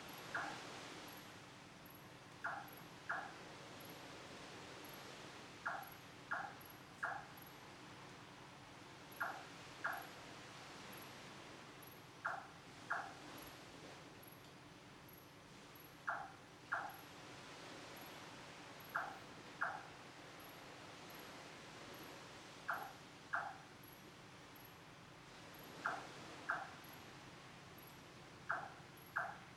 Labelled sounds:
Large-tailed Nightjar (Caprimulgus macrurus)
- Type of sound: call